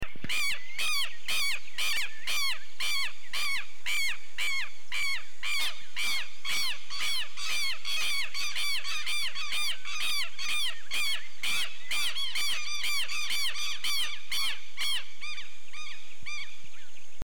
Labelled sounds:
Southern Lapwing (Vanellus chilensis)
- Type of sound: Song
- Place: Reserva Ecológica de Guapiaçu, RJ, Brazil
- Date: 2006-10-03 10:30